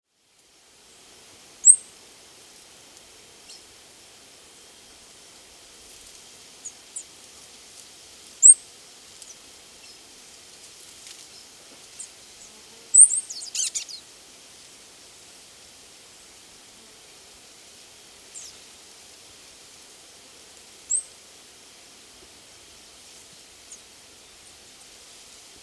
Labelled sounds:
Blue Dacnis (Dacnis cayana)
- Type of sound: call
- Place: Tinguá, Nova Iguaçu, Rio de Janeiro, Brazil
- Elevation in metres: 350
- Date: 2020-08-11 10:42